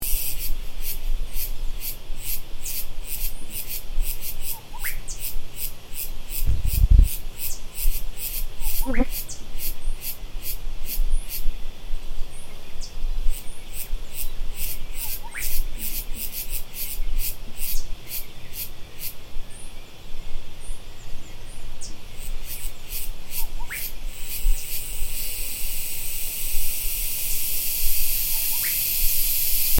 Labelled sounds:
Whiskered Wren (Pheugopedius mystacalis)
- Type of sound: song
- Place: Heliconia, Antioquia, Colombia
- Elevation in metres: 1900
- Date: 2017-07-01 07:00
- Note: Male heard on forest interior. Probably same male as XC457542. Distance between points 8 5o meters). Recording distance was 10 meters